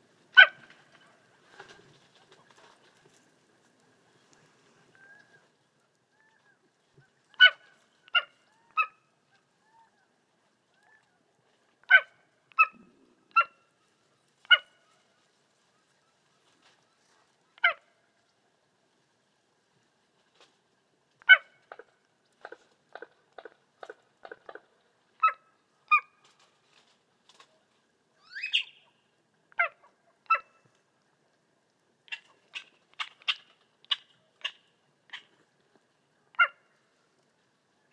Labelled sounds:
Pied-billed Grebe (Podilymbus podiceps)